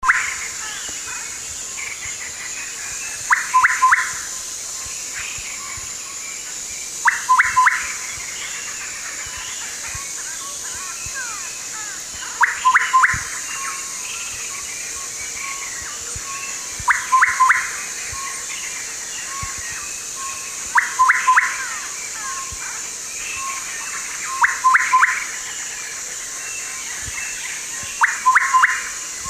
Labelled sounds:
Gorgeous Bushshrike (Telophorus viridis)
- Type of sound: call
- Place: Arabuko-Sokoke Forest (southern section), Kenya
- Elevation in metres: 0
- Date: 2011-12-04 07:00